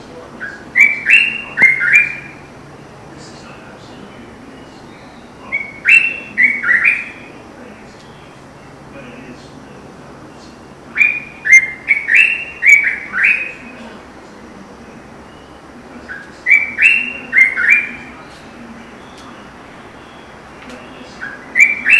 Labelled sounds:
Dark-capped Bulbul (Pycnonotus tricolor)
- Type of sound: song
- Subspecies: layardi
- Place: Research Flats on campus, University of Dar es salaam, Tanzania
- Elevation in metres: 100
- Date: 2018-10-27 05:30